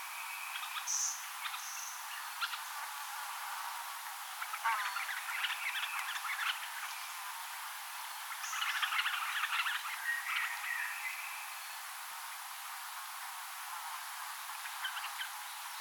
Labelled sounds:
Dark-capped Bulbul (Pycnonotus tricolor)